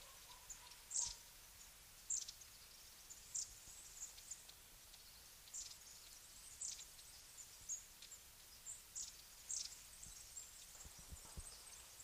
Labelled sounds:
Long-tailed Tit (Aegithalos caudatus)
- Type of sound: call